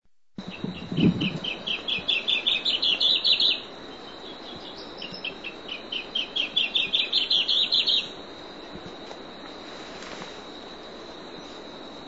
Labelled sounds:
Two-banded Warbler (Myiothlypis bivittata)
- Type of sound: song
- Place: Road to Chulumani, Bolivia